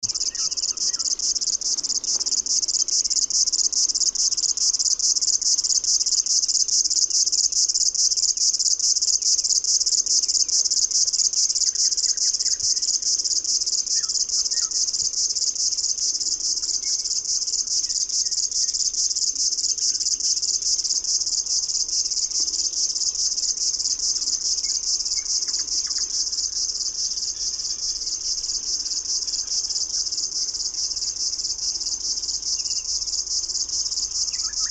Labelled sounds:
River Warbler (Locustella fluviatilis)
- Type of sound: song
- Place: Knivsta, Stockholms län, Sweden
- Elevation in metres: 10
- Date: 2016-06-06 00:30